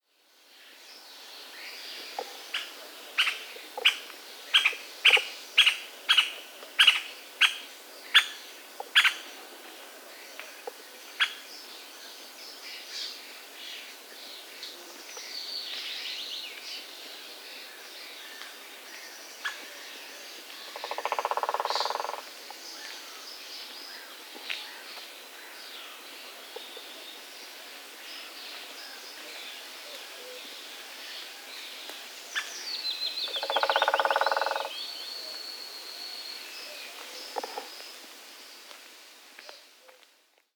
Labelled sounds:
White-backed Woodpecker (Dendrocopos leucotos)
- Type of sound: alarm call, drumming
- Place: Siikalahti, Parikkala, South Karelia, Finland
- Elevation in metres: 70
- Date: 2017-06-15 06:24